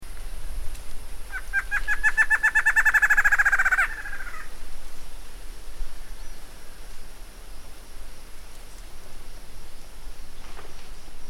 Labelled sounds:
Chestnut-backed Antshrike (Thamnophilus palliatus)
- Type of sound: duet, song
- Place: Reserva Ecológica de Guapi Açu (REGUA), RJ, Brazil
- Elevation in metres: 30
- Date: 2014-09-05 11:03
- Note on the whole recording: Duetting pair from the wetlands trail on a breezy morning